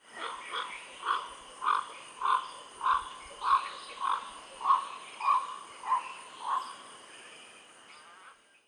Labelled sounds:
White-backed Night Heron (Gorsachius leuconotus)
- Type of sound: call
- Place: Wassadou, Tambacounda, Senegal
- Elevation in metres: 10
- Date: 2018-06-16 20:00
- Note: Flight call of a bird leaving a daytime roost at nightfall, probably an adult